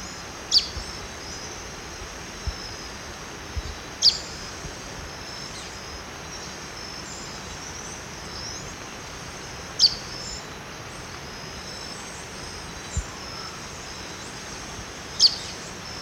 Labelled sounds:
Social Flycatcher (Myiozetetes similis)
- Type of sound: call